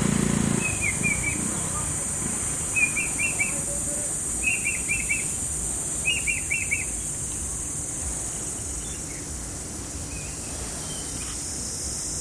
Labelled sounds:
Banded Bay Cuckoo (Cacomantis sonneratii)